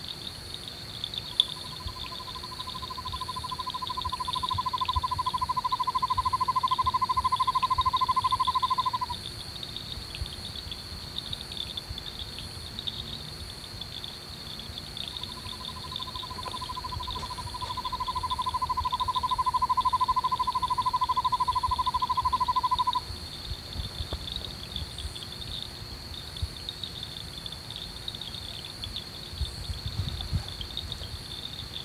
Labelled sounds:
Buff-fronted Owl (Aegolius harrisii)
- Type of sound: song